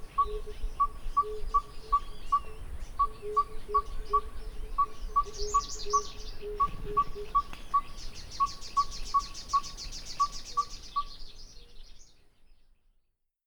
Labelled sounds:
Yellow-rumped Tinkerbird (Pogoniulus bilineatus)
- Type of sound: song